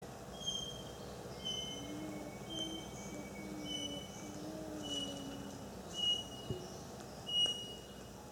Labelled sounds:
Australian King Parrot (Alisterus scapularis)
- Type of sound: song
- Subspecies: minor
- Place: Crater Lakes National Park (near Lake Eacham), Queensland, Australia
- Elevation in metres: 800
- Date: 2014-04-18 15:00
- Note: In rainforest on circuit track. Apologies, this is the same recording as XC175630